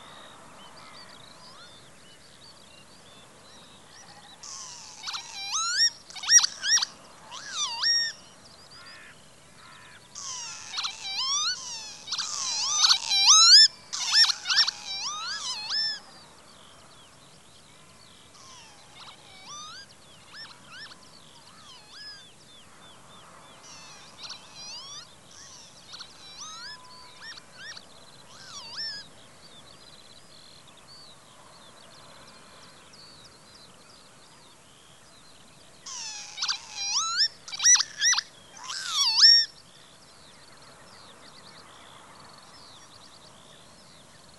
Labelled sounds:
Northern Lapwing (Vanellus vanellus)
- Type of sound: nocturnal flight call